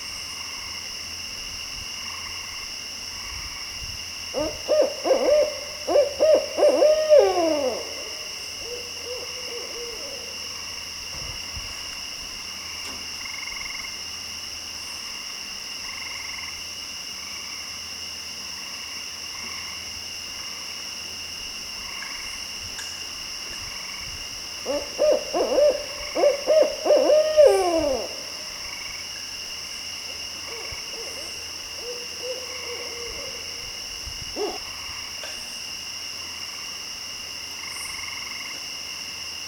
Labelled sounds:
Barred Owl (Strix varia)
- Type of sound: call